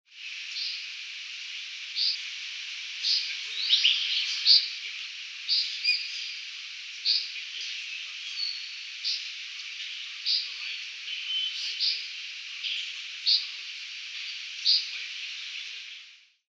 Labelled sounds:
Grey-headed Bulbul (Brachypodius priocephalus)
- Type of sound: call
- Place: Neriamangalam, Ernakulam County, Kerala, India
- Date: 2017-04-10 17:30